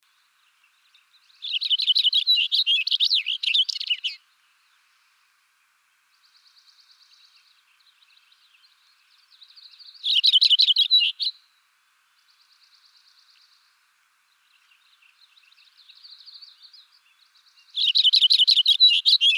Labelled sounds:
Cassin's Finch (Haemorhous cassinii)
- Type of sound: imitation, song, mimicry/imitation
- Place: Wheeler Peak CG, Great Basin NP, Nevada, United States
- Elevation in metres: 3000
- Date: 2018-06-08 05:18